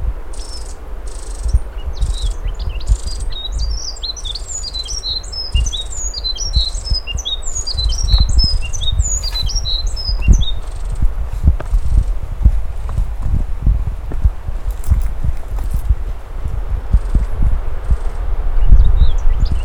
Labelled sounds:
Timberline Wren (Thryorchilus browni)
- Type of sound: song